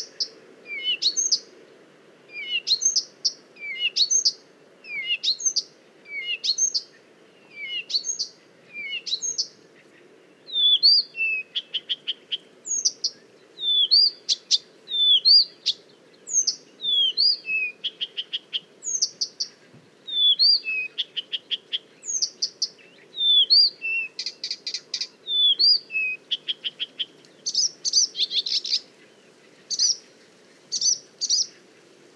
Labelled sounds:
Blyth's Reed Warbler (Acrocephalus dumetorum)
- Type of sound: song